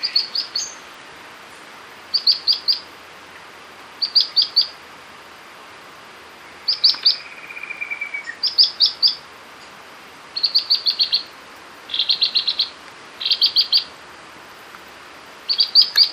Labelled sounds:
Ochre-cheeked Spinetail (Synallaxis scutata)